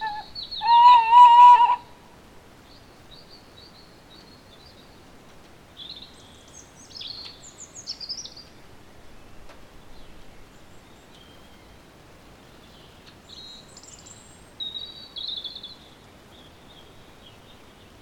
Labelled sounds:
Tawny Owl (Strix aluco)
- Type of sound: song